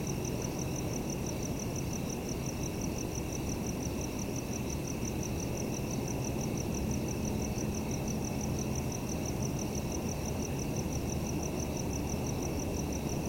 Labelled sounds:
Great Horned Owl (Bubo virginianus)
- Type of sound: begging call